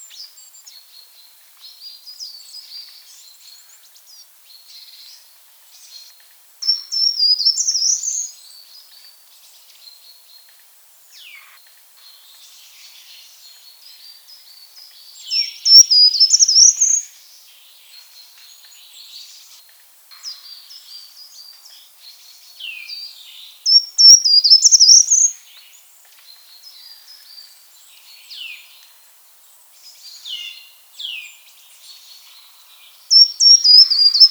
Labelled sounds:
Short-toed Treecreeper (Certhia brachydactyla)